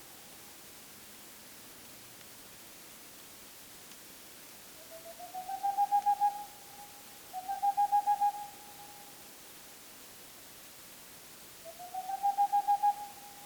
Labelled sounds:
Boreal Owl (Aegolius funereus)
- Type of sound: song